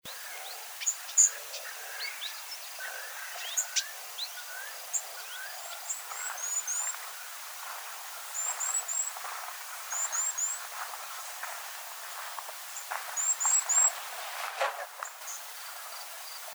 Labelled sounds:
Blue Waxbill (Uraeginthus angolensis)
- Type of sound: call, song
- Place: Ruaha National Park, Iringa, Tanzania
- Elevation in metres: 800
- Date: 2011-11-02 06:12